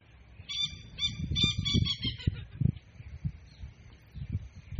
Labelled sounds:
Coqui Francolin (Campocolinus coqui)
- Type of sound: song
- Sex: male
- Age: adult
- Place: Nyerere Np, Rufiji, Pwani Region, Tanzania
- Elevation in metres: 60
- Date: 2024-04-14 11:20